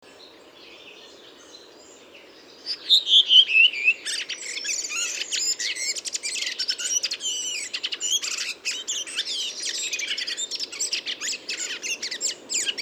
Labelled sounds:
Redwing (Turdus iliacus)
- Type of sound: song
- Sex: male
- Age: adult
- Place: Argelès-sur-Mer, Pyrénées-Orientales, Occitanie, France
- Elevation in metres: 850
- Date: 2020-03-05 07:30